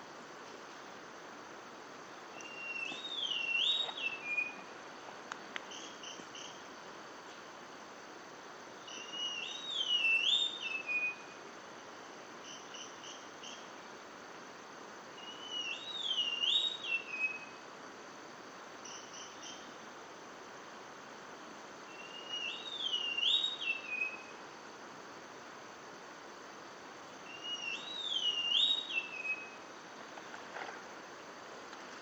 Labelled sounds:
Foothill Schiffornis (Schiffornis aenea)
- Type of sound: song